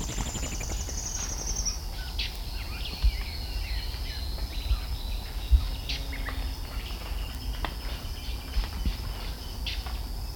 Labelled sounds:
Rufous-backed Stipplethroat (Epinecrophylla haematonota)